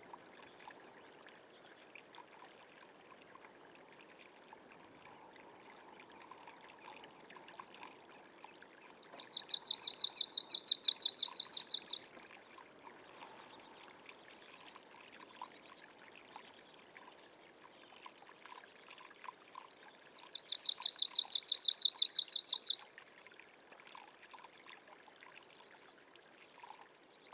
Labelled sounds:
Arctic Warbler (Phylloscopus borealis)
- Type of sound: song